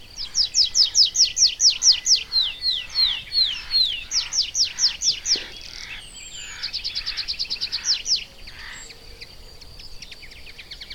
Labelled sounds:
Tree Pipit (Anthus trivialis)
- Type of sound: song